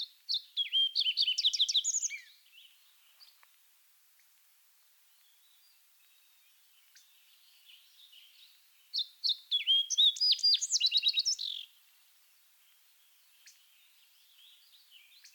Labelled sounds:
Thick-billed Fox Sparrow (Passerella megarhyncha)
- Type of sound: song